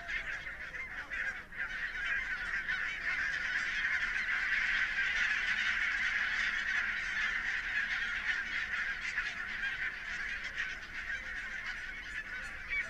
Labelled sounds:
Barnacle Goose (Branta leucopsis)